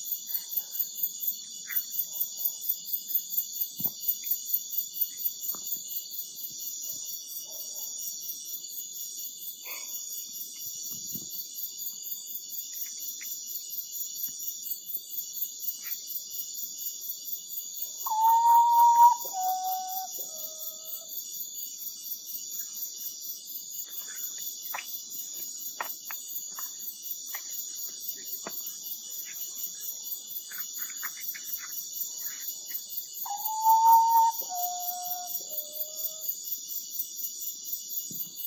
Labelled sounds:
Common Potoo (Nyctibius griseus)
- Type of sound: song